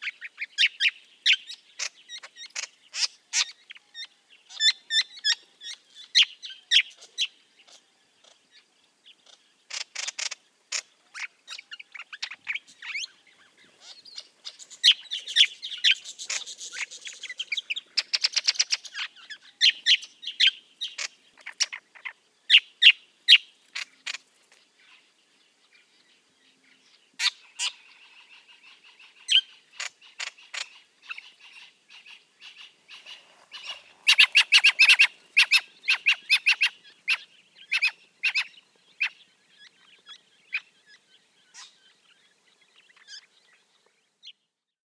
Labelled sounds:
Masked Woodswallow (Artamus personatus)